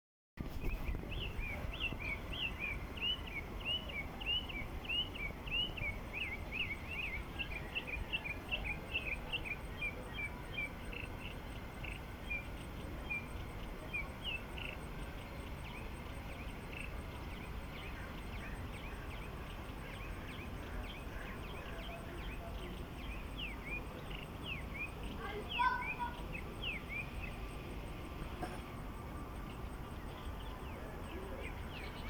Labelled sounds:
African Thrush (Turdus pelios)
- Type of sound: song
- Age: adult
- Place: University Campus, Maiduguri, Borno, Nigeria
- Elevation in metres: 340
- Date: 2021-05-10 17:30